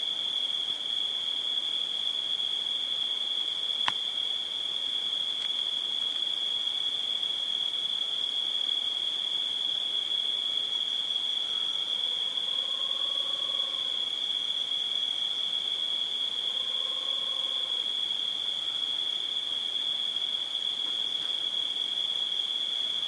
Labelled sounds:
West Peruvian Screech Owl (Megascops roboratus)
- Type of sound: song